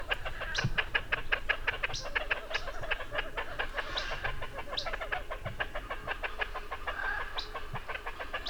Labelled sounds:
West Mexican Chachalaca (Ortalis poliocephala)
- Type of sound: call
- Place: San José del Chilar, San Pedro Jaltepetongo, Oaxaca, Mexico
- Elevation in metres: 750
- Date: 2021-10-02 07:30